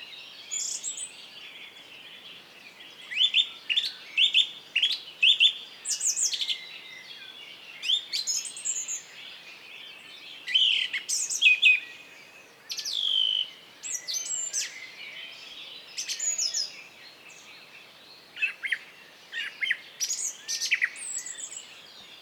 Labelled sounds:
Song Thrush (Turdus philomelos)
- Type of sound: song